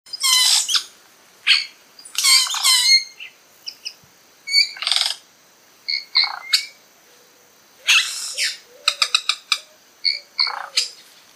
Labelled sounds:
Yellow-rumped Cacique (Cacicus cela)
- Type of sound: song
- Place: Fundação Bradesco, Formoso do Araguaia, Tocantins, Brazil
- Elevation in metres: 200
- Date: 2018-10-27 16:14